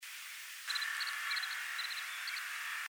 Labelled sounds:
Temminck's Stint (Calidris temminckii)
- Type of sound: call, flight call
- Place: Świnoujście, West Pomeranian Voivodeship, Poland
- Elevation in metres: 0
- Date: 2021-08-12 09:00